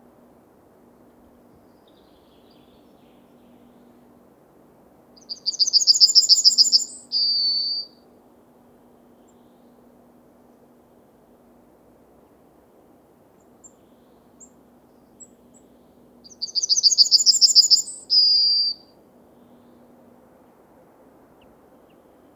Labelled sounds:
Yellowhammer (Emberiza citrinella)
- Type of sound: song